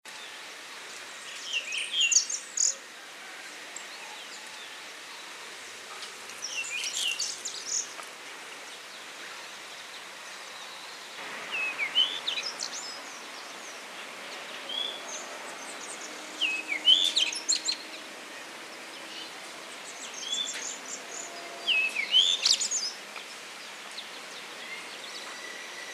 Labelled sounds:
Great Thrush (Turdus fuscater)
- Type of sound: song
- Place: Parotani, Cochabamba, Bolivia
- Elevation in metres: 2500
- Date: 2021-02-24 14:30